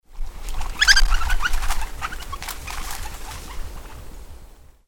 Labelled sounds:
Spot-winged Wood Quail (Odontophorus capueira)
- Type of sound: song
- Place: PN Itatiaia-Hotel Simon, Rio de Janeiro, Brazil
- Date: 2004-02-25